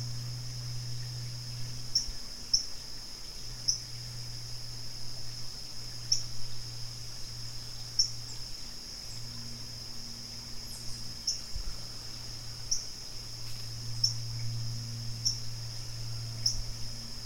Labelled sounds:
Buff-rumped Warbler (Myiothlypis fulvicauda)